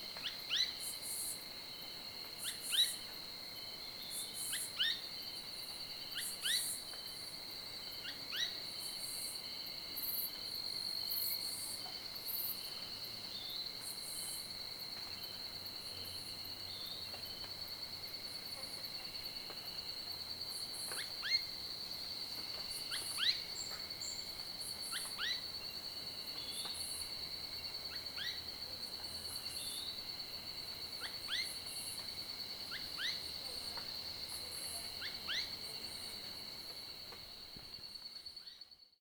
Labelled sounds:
Azara's Spinetail (Synallaxis azarae)
- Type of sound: song